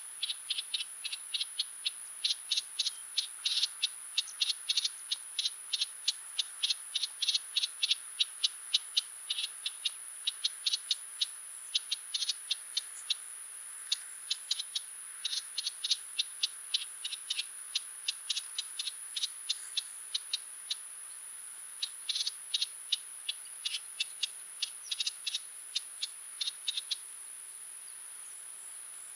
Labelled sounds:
Thick-billed Warbler (Arundinax aedon)
- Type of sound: call